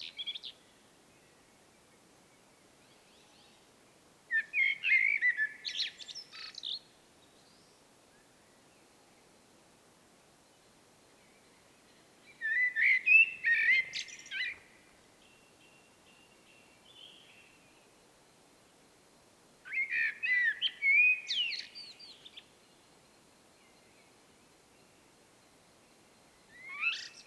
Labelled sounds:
Common Blackbird (Turdus merula)
- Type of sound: song